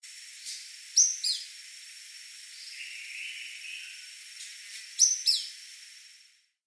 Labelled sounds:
Whiskered Myiobius (Myiobius barbatus)
- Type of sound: call
- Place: Green Trail, Reserva Ecológica de Guapiaçu, RJ, Brazil
- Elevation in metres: 170
- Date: 2015-08-20 09:30